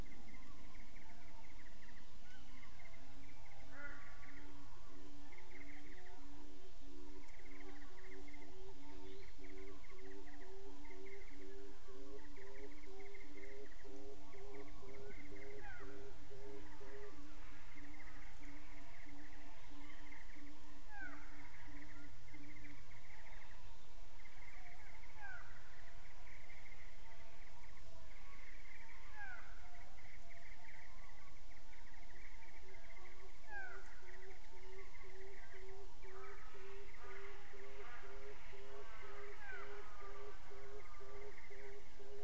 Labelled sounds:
Red-backed Buttonquail (Turnix maculosus)
- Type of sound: duet
- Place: WA10, Kakadu, West Arnhem Shire, Northern Territory, Australia
- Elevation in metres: 30
- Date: 2018-04-24 6:50
- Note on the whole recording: Seems to be 2 birds calling together, "duet" at times; fairly constant but good at 0:05 secs